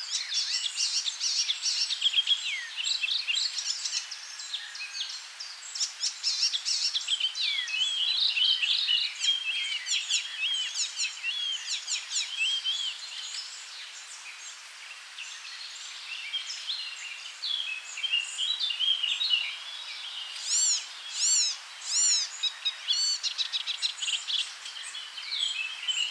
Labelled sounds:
Icterine Warbler (Hippolais icterina)